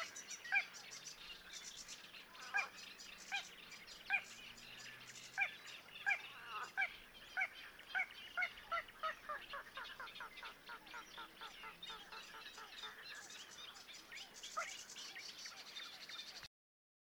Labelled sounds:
Little Crake (Zapornia parva)
- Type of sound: song